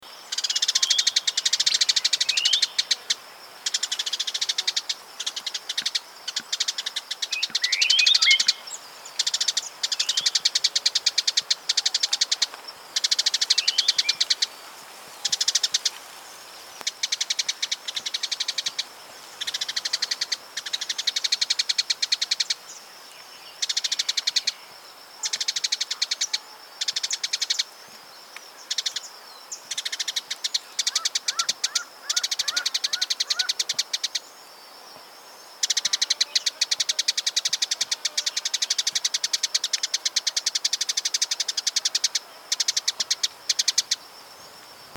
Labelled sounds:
Beautiful Sunbird (Cinnyris pulchellus)
- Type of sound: alarm call
- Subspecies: melanogastrus
- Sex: male
- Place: PDs Patch, W of Arusha, Arusha Region, Tanzania
- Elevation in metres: 1400
- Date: 2017-11-07 15:00